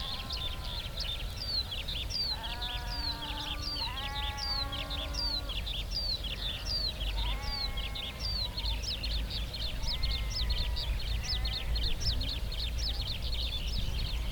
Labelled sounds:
Oriental Skylark (Alauda gulgula)
- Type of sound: song